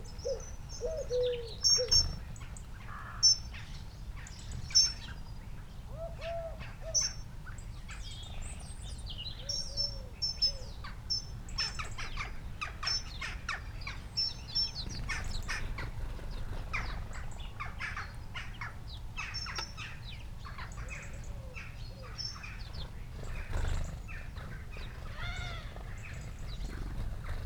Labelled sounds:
Dunnock (Prunella modularis)
- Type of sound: call